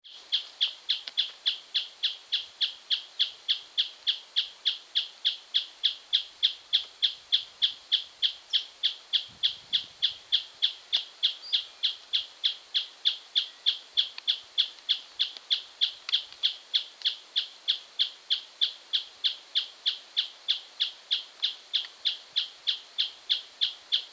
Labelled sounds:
Diamantina Tapaculo (Scytalopus diamantinensis)
- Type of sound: song
- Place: Ibicoara, Bahia, Brazil
- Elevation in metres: 1000
- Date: 2013-11-30 11:00